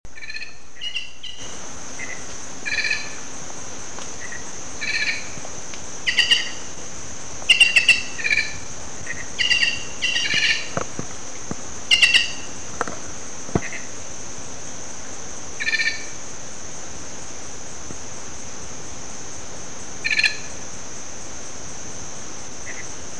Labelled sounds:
Plush-crested Jay (Cyanocorax chrysops)
- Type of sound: call
- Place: Parque Estadual Mata dos Godoy, Londrina, Parana, Brazil
- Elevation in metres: 485
- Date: 2008-03-13
- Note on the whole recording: foraging calls